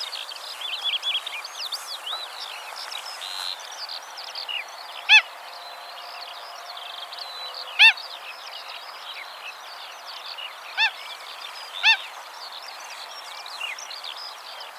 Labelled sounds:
Black Stilt (Himantopus novaezelandiae)
- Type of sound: call